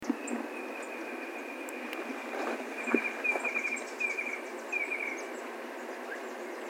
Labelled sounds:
Equatorial Antpitta (Grallaria saturata)
- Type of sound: song
- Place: Reserva Yanacocha, Volcan Pichincha, Pichincha, Ecuador
- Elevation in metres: 3500
- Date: 2014-07-02 08:00